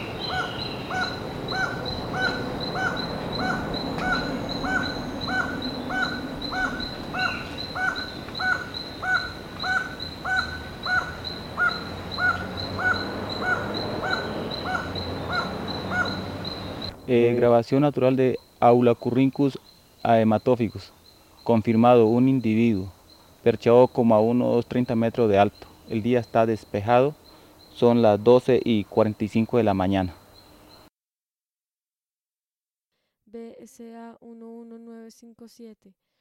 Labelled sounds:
Crimson-rumped Toucanet (Aulacorhynchus haematopygus)
- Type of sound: song